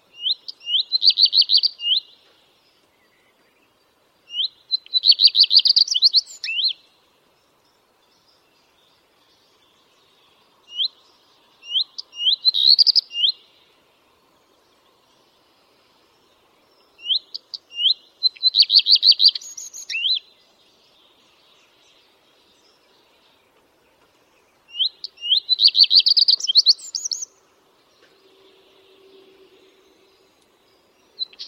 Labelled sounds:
Common Redstart (Phoenicurus phoenicurus)
- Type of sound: Song